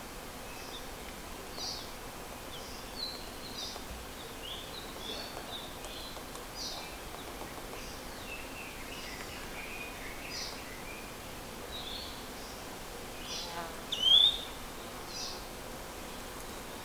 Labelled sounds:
Akiapolaau (Hemignathus wilsoni)